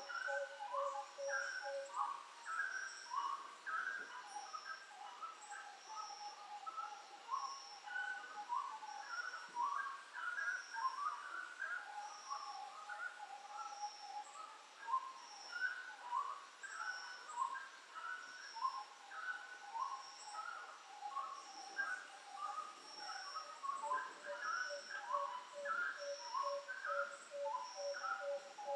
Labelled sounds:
Tawny-bellied Screech Owl (Megascops watsonii)
- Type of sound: song